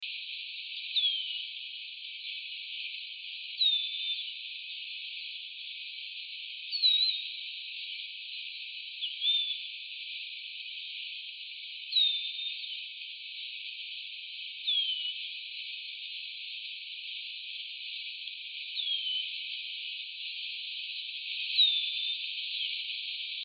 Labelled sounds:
Lesser Goldfinch (Spinus psaltria)
- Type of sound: call
- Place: Parque El Boqueron, El Salvador
- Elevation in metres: 1800
- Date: 2014-01-10 09:00